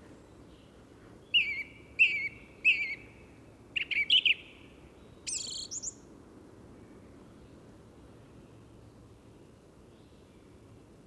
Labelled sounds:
Song Thrush (Turdus philomelos)
- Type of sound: song